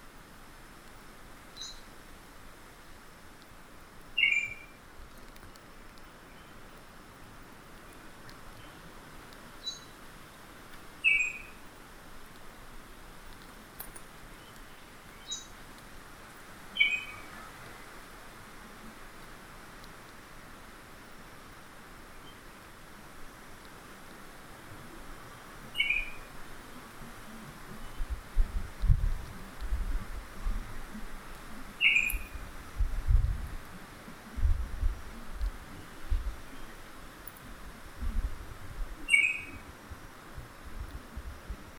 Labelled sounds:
White-bellied Honeyeater (Glycifohia notabilis)
- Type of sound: call